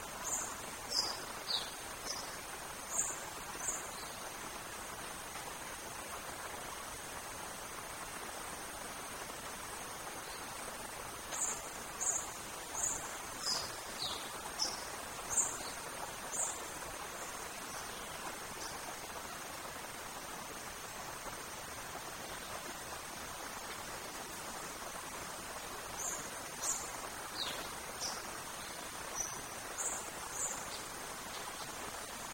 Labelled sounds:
Scaly-breasted Hummingbird (Phaeochroa cuvierii)
- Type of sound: song